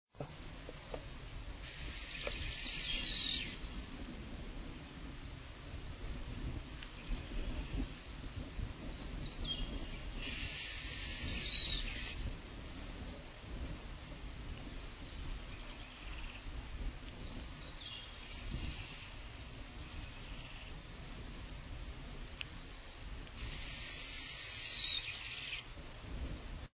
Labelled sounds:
Plumbeous Sierra Finch (Geospizopsis unicolor)
- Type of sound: song
- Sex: male
- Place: Pampa de Achala, Cordoba, Argentina
- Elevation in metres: 2100
- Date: 1983-12-17 10:30
- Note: Three songs of a perched male, found in rocky grassland